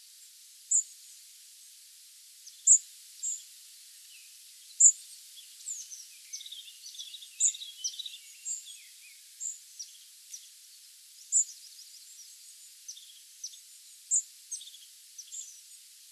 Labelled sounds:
Eurasian Wren (Troglodytes troglodytes)
- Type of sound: begging call